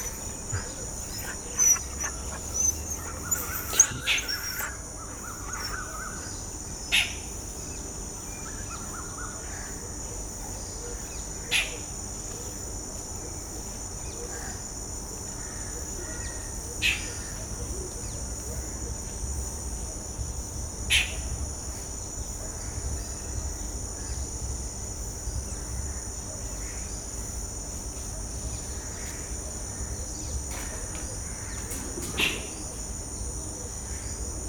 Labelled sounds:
Jungle Babbler (Argya striata)
- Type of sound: alarm call